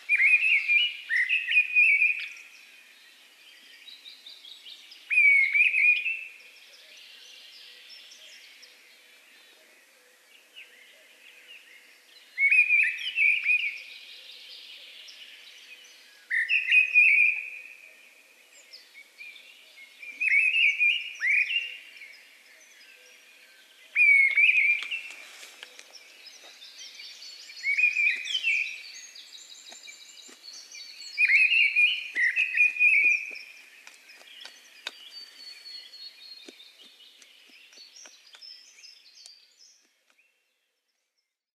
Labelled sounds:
Mistle Thrush (Turdus viscivorus)
- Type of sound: song